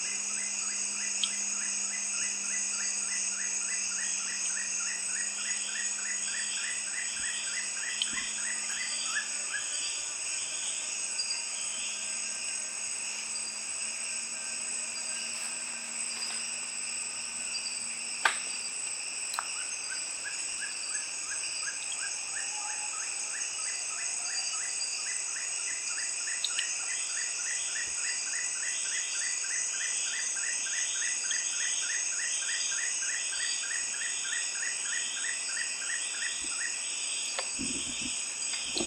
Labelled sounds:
Spotted Puffbird (Bucco tamatia)
- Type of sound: song